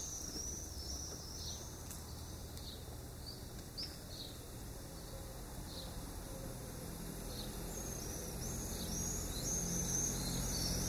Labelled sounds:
Common Swift (Apus apus)
- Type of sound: flight call